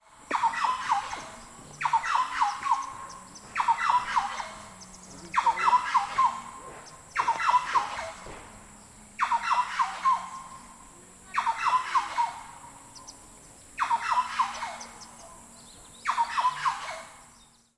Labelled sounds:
Manus Friarbird (Philemon albitorques)
- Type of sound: call
- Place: Road to Rossun, Papua New Guinea
- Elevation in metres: 60
- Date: 2017-08-14 09:30
- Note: Two seen flying across road and then calling on forest edge